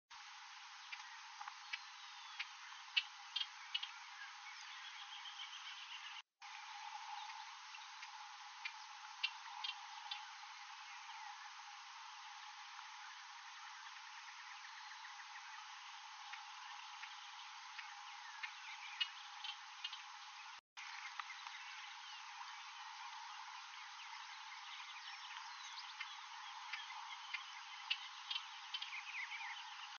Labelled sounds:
Ticking Doradito (Pseudocolopteryx citreola)
- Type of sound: respuesta playback
- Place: Rincón Potrero, Santa Fe province, Argentina
- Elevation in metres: 0
- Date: 2012-09-29
- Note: Leiva y Bierig. in litt. DORADITO LIMÓN (Pseudocolopteryx citreola) EN LA PROVINCIA DE SANTA FE, ARGENTINA